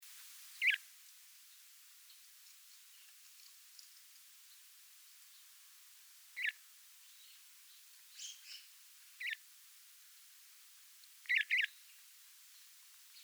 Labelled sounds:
Crissal Thrasher (Toxostoma crissale)
- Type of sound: call
- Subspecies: crissale
- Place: Silver Creek, Cave Creek Canyon, Cochise County, Arizona, United States
- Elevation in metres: 1500
- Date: 2020-11-26 08:16
- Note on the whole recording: whisper calls, very soft, the bill not being opened at all, from an exposed perch 5 m up on top of a small juniper; many simple calls, simpler than normal (one syllable)